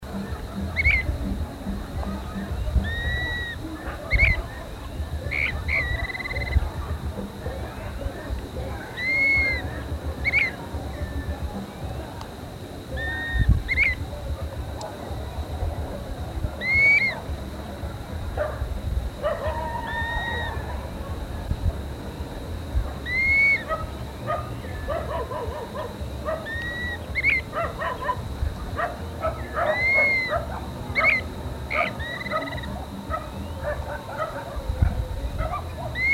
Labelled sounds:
Dusky-capped Flycatcher (Myiarchus tuberculifer)
- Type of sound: dawn song
- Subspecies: atriceps
- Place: Azuay: upper Yunguilla Valley, Ecuador
- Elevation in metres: 1650
- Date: 2005-08-28 18:23